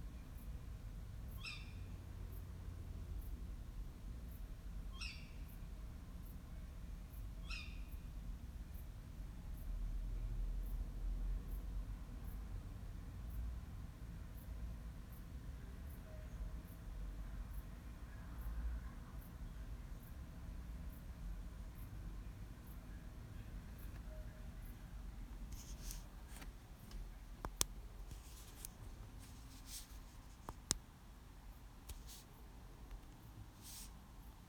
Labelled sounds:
Tawny Owl (Strix aluco)
- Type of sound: alarm call